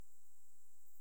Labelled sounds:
Dark Bush-cricket (Pholidoptera griseoaptera)
- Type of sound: calling song
- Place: Vaals, Vijlen, Groenenweg, Netherlands
- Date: 2017-09-16 00:00